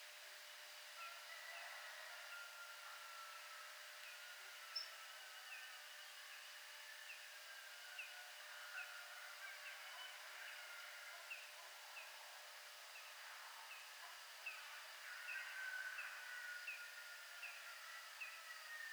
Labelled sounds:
Eurasian Dotterel (Charadrius morinellus)
- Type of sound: flight call, nocturnal flight call
- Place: Aljarafe (near Sanlúcar la Mayor), Sevilla, Andalucía, Spain
- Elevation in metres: 140
- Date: 2023-09-13 05:40
- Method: in the hand